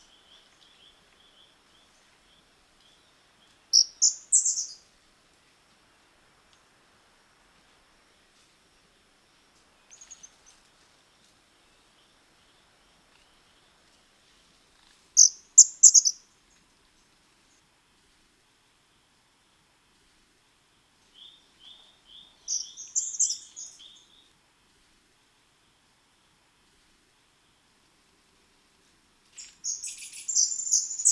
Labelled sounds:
Roraiman Flycatcher (Myiophobus roraimae)